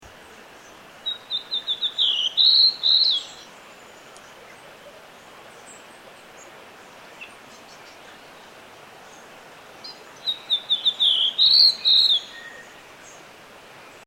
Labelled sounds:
Rose Robin (Petroica rosea)
- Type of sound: song
- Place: Coco Creek, Capertee Valley, NSW, Australia
- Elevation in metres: 377
- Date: 2000-09-01 10:38
- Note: song phrases from pink male